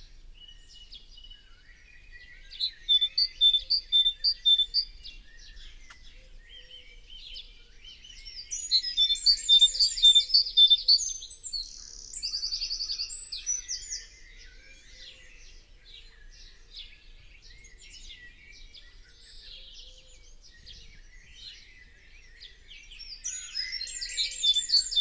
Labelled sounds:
Great Tit (Parus major)
- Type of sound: song